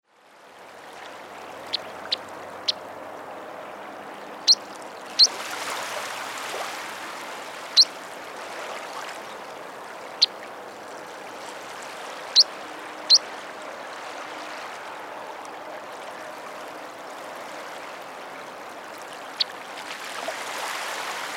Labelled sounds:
Red-capped Plover (Charadrius ruficapillus)
- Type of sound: call
- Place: Cairns, Queensland, Australia
- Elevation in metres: 0
- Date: 2015-08-10 05:00
- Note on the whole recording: Cairns beach